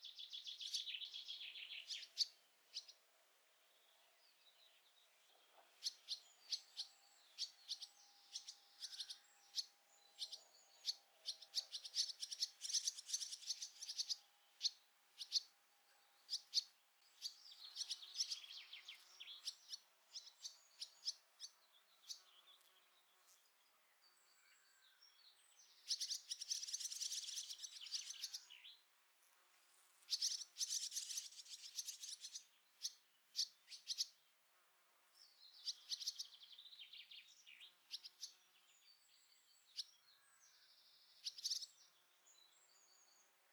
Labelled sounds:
Barn Swallow (Hirundo rustica)
- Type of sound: begging call